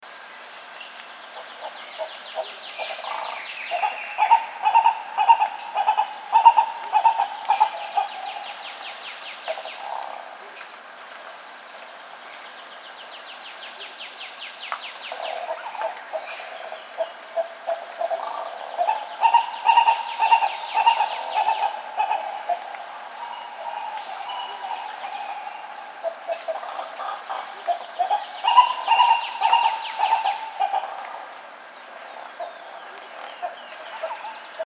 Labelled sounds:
Green Ibis (Mesembrinibis cayennensis)
- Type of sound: call
- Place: La Selva Biological Station, Costa Rica
- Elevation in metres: 60
- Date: 2016-12-02 17:38